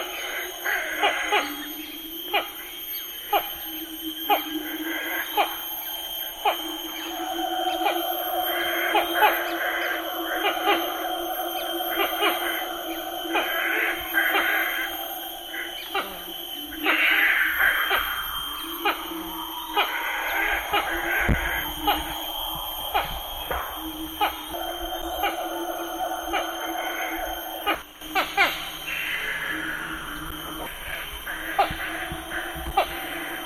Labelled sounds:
Wrinkled Hornbill (Rhabdotorrhinus corrugatus)
- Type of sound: call